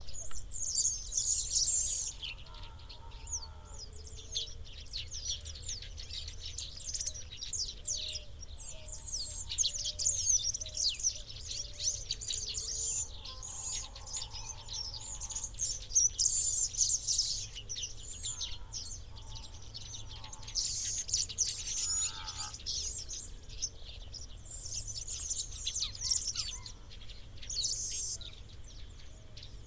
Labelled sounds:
White-browed Blackbird (Leistes superciliaris)
- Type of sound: song
- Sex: female, male
- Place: Botucatu, São Paulo, Brazil
- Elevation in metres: 850
- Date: 2018-07-25 07:30